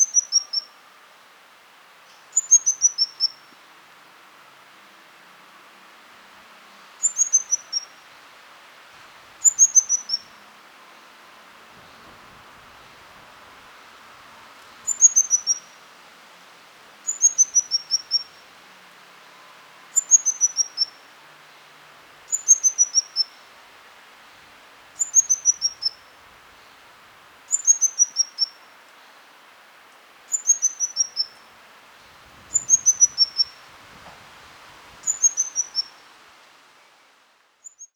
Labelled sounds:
Temminck's Sunbird (Aethopyga temminckii)
- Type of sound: song
- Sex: male
- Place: Kinabalu Park Hotel, Kinabalu Park, Ranau, Sabah, Malaysia
- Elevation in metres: 1600
- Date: 2017-12-29 12:58
- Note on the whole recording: This individual was quite vocal throughout our 3-day stay, with a territory that seemed to encompass the parking lot and flower bushes surrounding the cottages. Also see XC398703 & XC398706